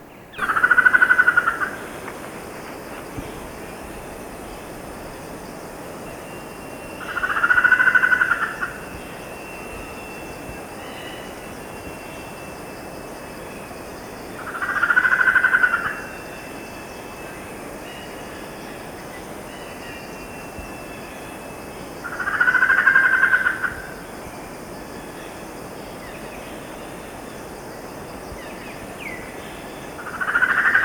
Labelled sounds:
Germain's Peacock-Pheasant (Polyplectron germaini)
- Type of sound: call
- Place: Cát Tiên National Park, Vietnam
- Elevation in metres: 130
- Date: 2000-04-18